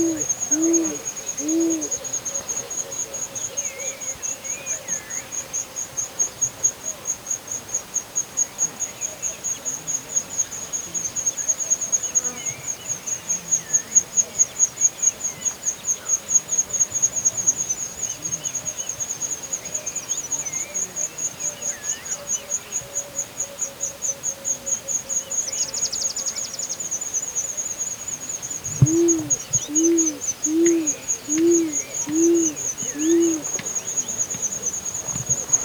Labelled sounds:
Lemon Dove (Columba larvata)
- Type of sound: song